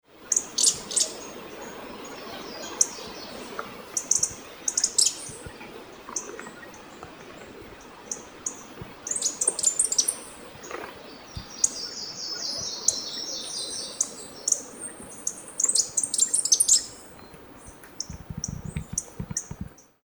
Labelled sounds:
Black-eared Warbler (Basileuterus melanotis)
- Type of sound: song
- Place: Monteverde Cloudforest Reserve, Puntarenas, Costa Rica
- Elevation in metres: 1700
- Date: 2021-09-17 08:30